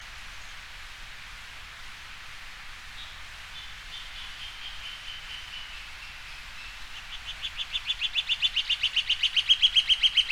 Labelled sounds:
Planalto Woodcreeper (Dendrocolaptes platyrostris)